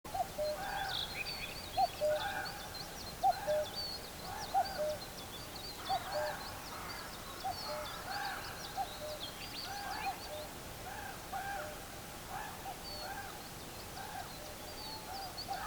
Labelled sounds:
Common Cuckoo (Cuculus canorus)
- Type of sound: song
- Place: Khonuu, Momskiy Natsional'nyy Ulus, Respublika Sakha (Yakutiya), Russian Federation
- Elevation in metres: 200
- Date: 2021-06-07 07:00